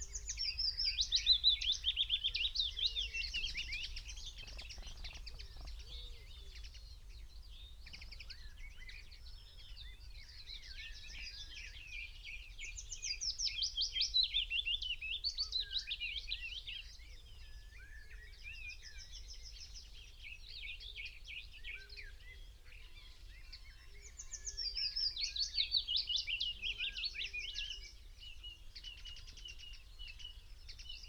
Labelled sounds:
Willow Warbler (Phylloscopus trochilus)
- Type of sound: song